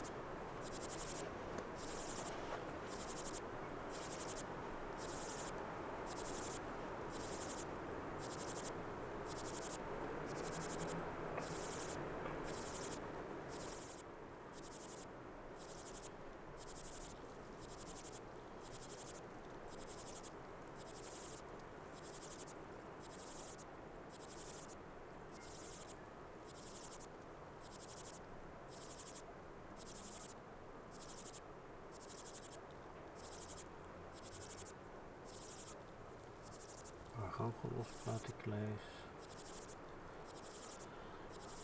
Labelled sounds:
Platycleis intermedia
- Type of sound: calling song
- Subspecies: microniseos
- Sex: male
- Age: adult
- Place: Rhodos, Road E of Hotel Karavos, Archangelos, Greece
- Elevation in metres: 200
- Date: 2007-06-07 21:39